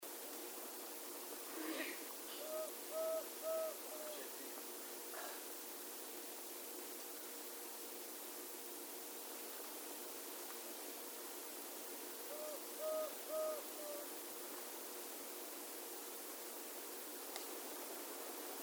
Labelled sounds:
Bare-shanked Screech Owl (Megascops clarkii)
- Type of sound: song
- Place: N of Trogon Lodge, W slope Cerro de la Muerte, Costa Rica
- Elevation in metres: 2700
- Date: 2001-03-22 21:10
- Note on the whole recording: Response to playback. Perched about 8-9m up in forest edge. Interesting that this 'normal song' and the 'agitated song' that Andrew Spencer recorded both suggest a close relationship to M. trichopsis